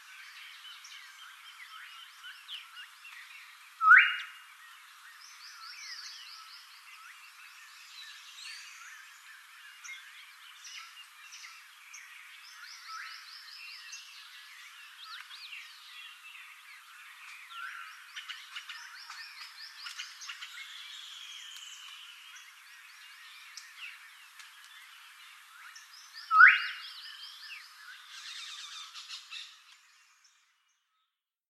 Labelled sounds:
Pale-browed Tinamou (Crypturellus transfasciatus)
- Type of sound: song